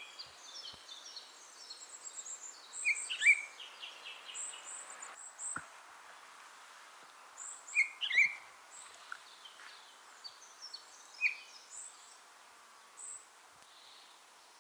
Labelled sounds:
Tenerife Blue Chaffinch (Fringilla teydea)